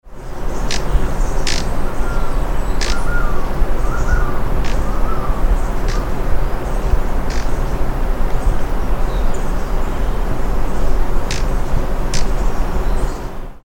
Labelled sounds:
Lesser Violetear (Colibri cyanotus)
- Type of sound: call
- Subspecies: crissalis
- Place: Monte Potrero, Huanuco, Peru
- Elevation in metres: 2950
- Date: 2009-05-14 7:05
- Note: Foraging